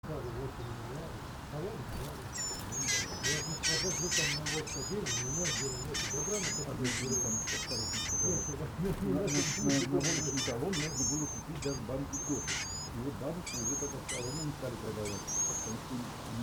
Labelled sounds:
Lesser Whitethroat (Curruca curruca)
- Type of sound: begging call, call
- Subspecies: curruca
- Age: juvenile
- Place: Viktoriya, gorod Cheboksary, Chuvashia, Russian Federation
- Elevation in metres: 120
- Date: 2019-05-30 08:30